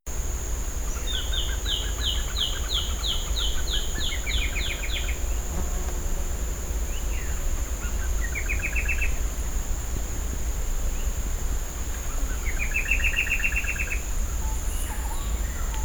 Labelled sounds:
Bare-crowned Antbird (Gymnocichla nudiceps)
- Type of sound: song
- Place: Rio Carti, Guna Yala, Panama
- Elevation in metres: 10
- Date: 2017-09-19 09:41